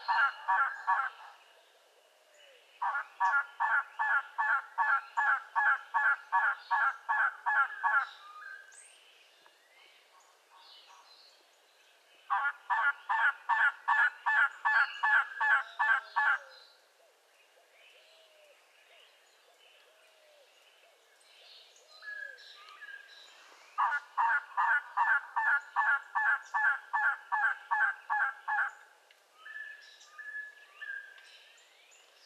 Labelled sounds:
Elegant Trogon (Trogon elegans)
- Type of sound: song